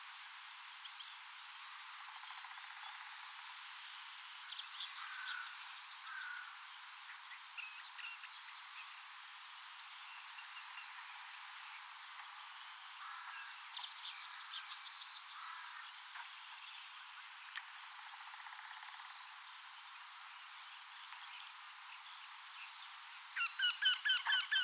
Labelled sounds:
Pine Bunting (Emberiza leucocephalos)
- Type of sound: song
- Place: Selengisk, 4.5km west at River bend along road M55, towards Ulan-Ude, Russian Federation
- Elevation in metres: 470
- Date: 2018-06-03 05:59
- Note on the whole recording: Volume increase and high pass using Audacity. Also, cut away species